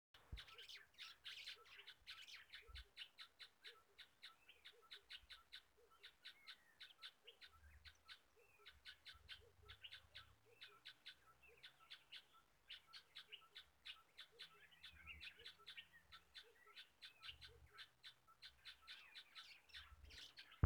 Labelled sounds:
Grey-headed Kingfisher (Halcyon leucocephala)
- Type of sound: call
- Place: kwakilusu, oloitoktok, Kenya
- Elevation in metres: 1400
- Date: 2017-12-11 07:08